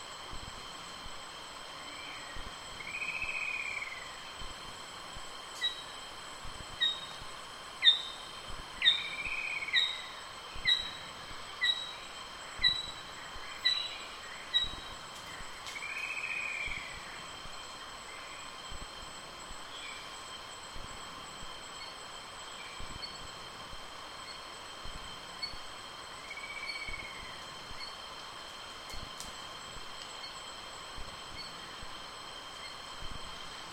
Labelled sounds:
Black-capped Lory (Lorius lory)
- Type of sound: call